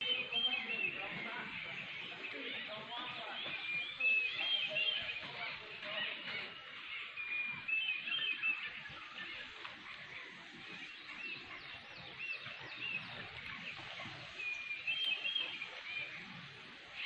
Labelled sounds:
Diederik Cuckoo (Chrysococcyx caprius)
- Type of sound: song
- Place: Mandegee farm, oloitoktok, Kenya
- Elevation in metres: 1500
- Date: 2021-01-10 10:44